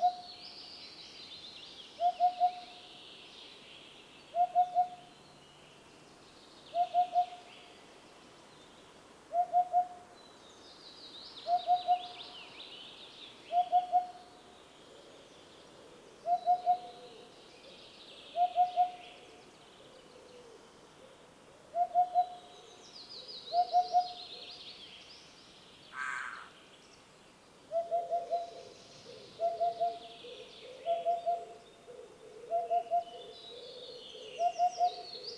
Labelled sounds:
Eurasian Hoopoe (Upupa epops)
- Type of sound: song